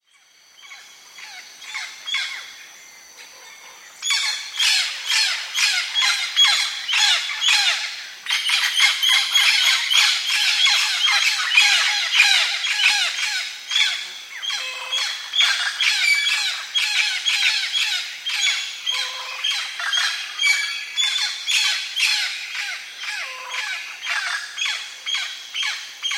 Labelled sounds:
Orange-winged Amazon (Amazona amazonica)
- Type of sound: call
- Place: Matoury, La Levée, French Guiana
- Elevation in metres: 10
- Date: 2019-09-11 07:00
- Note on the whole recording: Perched birds